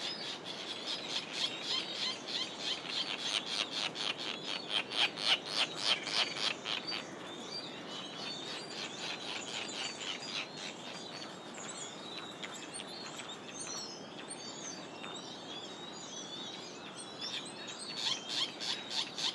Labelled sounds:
White Tern (Gygis alba)
- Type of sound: call